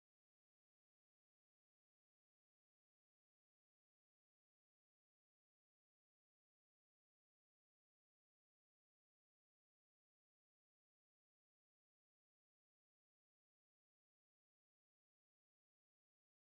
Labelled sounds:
Mourning Wheatear (Oenanthe lugens)
- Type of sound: song